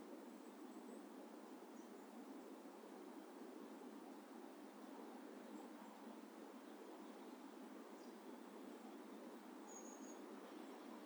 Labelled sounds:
Long-tailed Tit (Aegithalos caudatus)